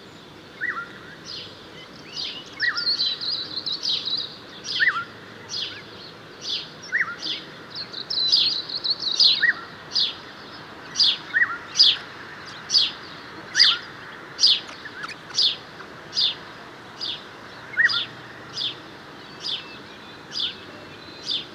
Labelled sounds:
Little Friarbird (Philemon citreogularis)
- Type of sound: call